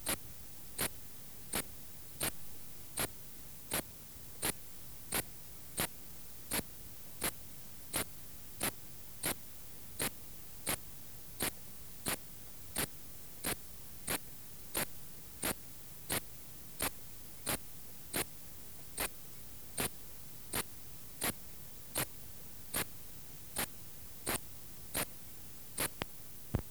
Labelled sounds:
Eupholidoptera tucherti
- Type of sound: calling song